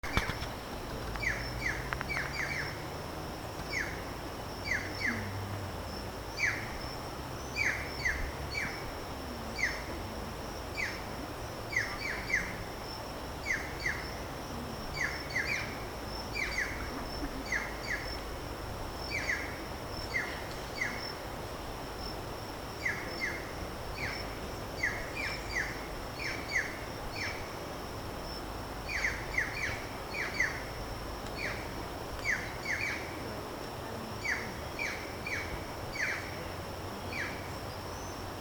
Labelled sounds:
Black-chested Jay (Cyanocorax affinis)
- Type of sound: call
- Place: Jericó, Antioquia, Colombia
- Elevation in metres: 1500
- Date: 2012-01-12 06:30